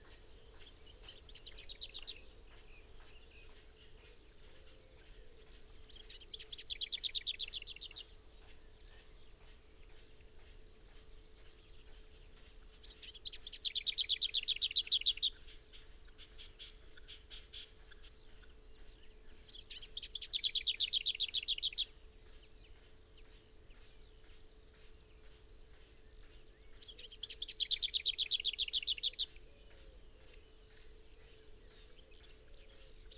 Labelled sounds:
Lesser Whitethroat (Curruca curruca)
- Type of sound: song